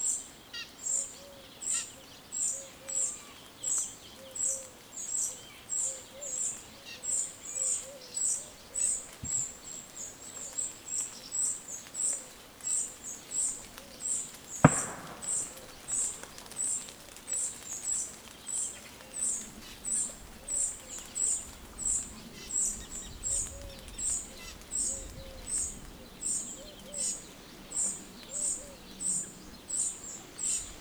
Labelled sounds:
Common Cuckoo (Cuculus canorus)
- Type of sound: begging call